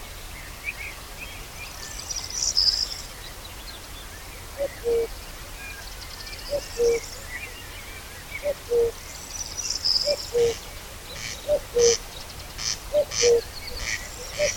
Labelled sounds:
Common Cuckoo (Cuculus canorus)
- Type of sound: song